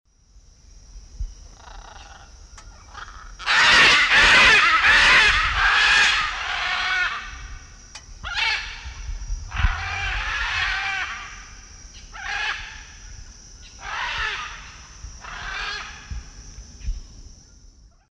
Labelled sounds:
Blue-and-yellow Macaw (Ara ararauna)
- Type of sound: call
- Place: Orellana: 'Maxus' road km 52 (Río Tiputini bridge), Ecuador
- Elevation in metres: 240